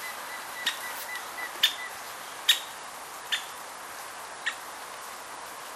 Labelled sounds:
Great Spotted Woodpecker (Dendrocopos major)
- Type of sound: call
- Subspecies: japonicus
- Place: Wolpyeong-dong area, West Daejeon, South Korea
- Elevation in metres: 50
- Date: 2014-05-03 09:00